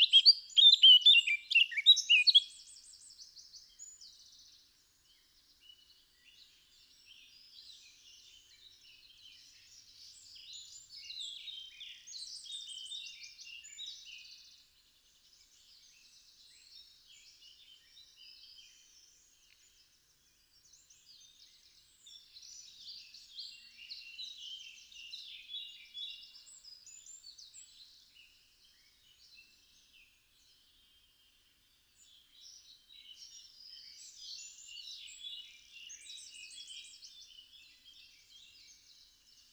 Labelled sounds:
Eurasian Blackcap (Sylvia atricapilla)
- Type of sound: song